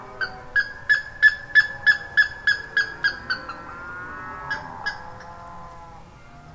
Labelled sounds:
Plumbeous Ibis (Theristicus caerulescens)
- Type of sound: dawn song
- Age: adult
- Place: Fazenda San Francisco, Miranda, Mato Grosso do Sul, Brazil
- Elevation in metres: 120
- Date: 2015-06-16 05:57
- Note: No modification. Call from the roost at dawn at Fazenda Sao Francisco